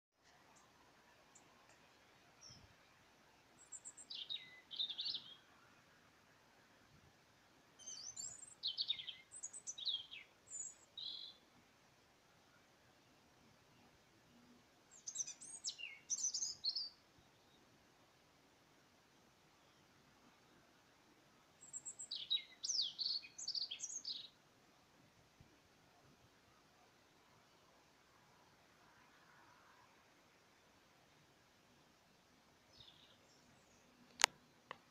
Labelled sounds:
European Robin (Erithacus rubecula)
- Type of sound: song
- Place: Étables-sur-Mer, Côtes-d'Armor, Bretagne, France
- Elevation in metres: 20
- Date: 2016-11-12 14:30